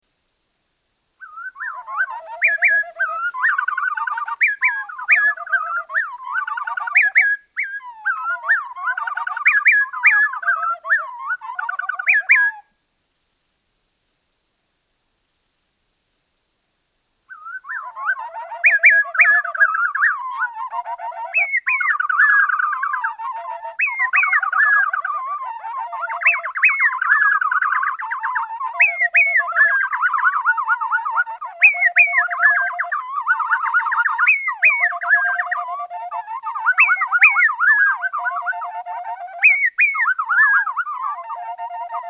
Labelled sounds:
Plain-tailed Wren (Pheugopedius euophrys)
- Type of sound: song
- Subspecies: schulenbergi
- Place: San Lorenzo, Amazonas, Peru
- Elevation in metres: 2800
- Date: 2012-10-28 08:30
- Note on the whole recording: natural vocalizations; songs from a group of three-four birds moving low through dense bamboo in a mostly cutover area dominated by bamboo and some small stands of short forest